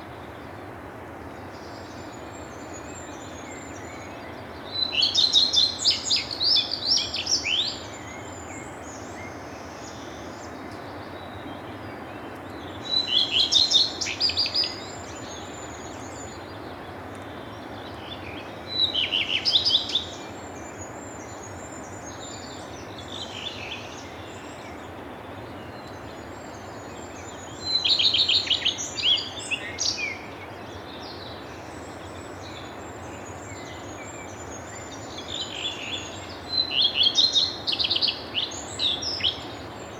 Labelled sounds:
Common Redstart (Phoenicurus phoenicurus)
- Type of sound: song